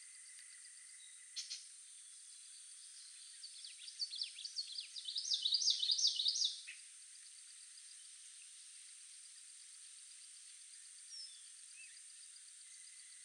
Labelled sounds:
Common Yellowthroat (Geothlypis trichas)
- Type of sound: song